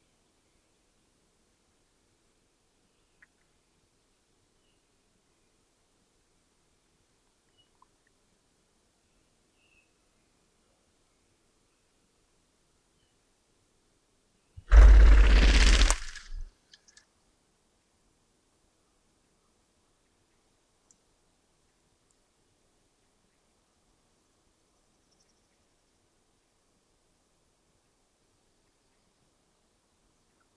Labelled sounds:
Spruce Grouse (Canachites canadensis)
- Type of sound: display